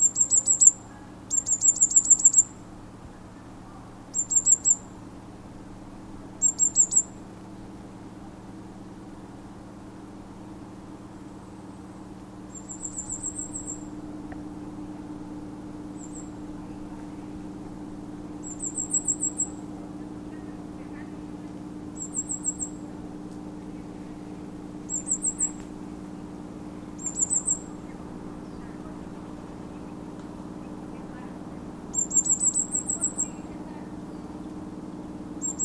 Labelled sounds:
Common Firecrest (Regulus ignicapilla)
- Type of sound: call